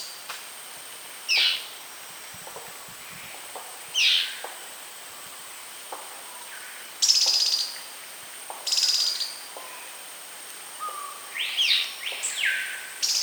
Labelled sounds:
Black-faced Antbird (Myrmoborus myotherinus)